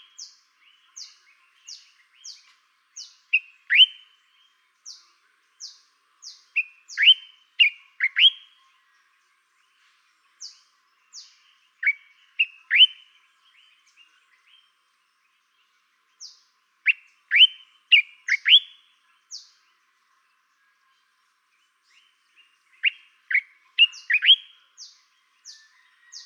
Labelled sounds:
Common Bulbul (Pycnonotus barbatus)
- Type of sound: song